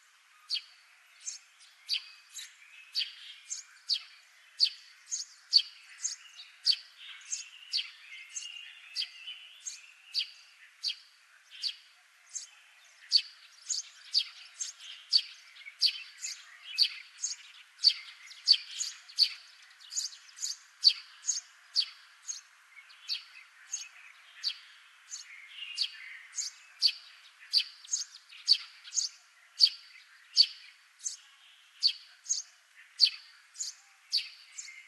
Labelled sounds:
Eurasian Tree Sparrow (Passer montanus)